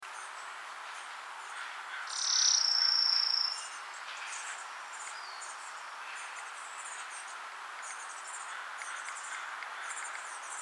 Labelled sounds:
Dark-eyed Junco (Junco hyemalis)
- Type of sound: song
- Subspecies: shufeldti
- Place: Washington Park Arboretum, Seattle, King County, Washington, United States
- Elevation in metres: 40
- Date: 2015-06-20 09:50